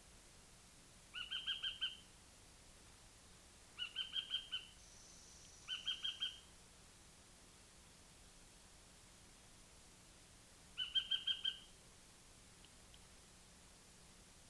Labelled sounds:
Narino Tapaculo (Scytalopus vicinior)
- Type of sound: call